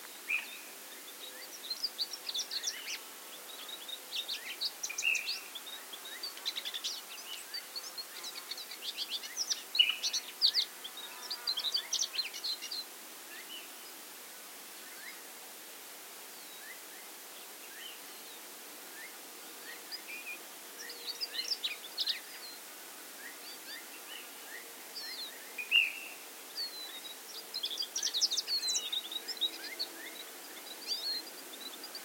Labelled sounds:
Lawrence's Goldfinch (Spinus lawrencei)